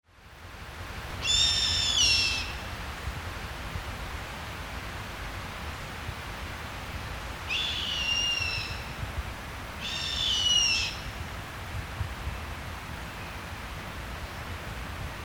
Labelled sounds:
Grey-backed Hawk (Pseudastur occidentalis)
- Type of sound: call
- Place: El Oro: Reserva Buenaventura 9 km WNW Piñas, Ecuador
- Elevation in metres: 650
- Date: 2010-08-04 12:10